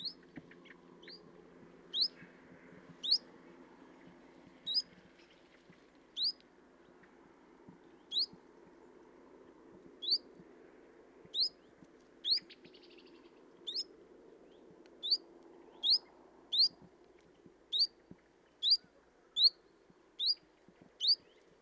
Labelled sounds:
Common Chiffchaff (Phylloscopus collybita)
- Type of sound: call
- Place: Armorique Natural Regional Park (near Ouessant), Finistère, Bretagne, France
- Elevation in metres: 30
- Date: 2018-11-02 09:00